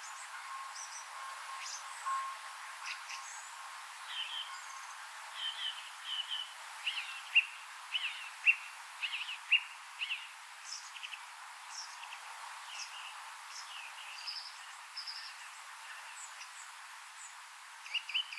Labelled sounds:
Song Thrush (Turdus philomelos)
- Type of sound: song